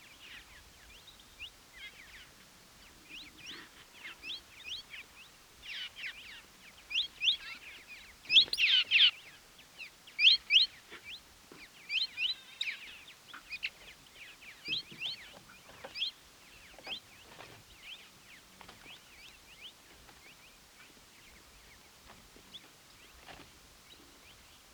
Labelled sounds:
Mongolian Finch (Bucanetes mongolicus)
- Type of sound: flight call, nocturnal flight call
- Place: Chandmani, Khovd, Mongolia
- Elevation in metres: 3200
- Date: 2022-08-27 07:00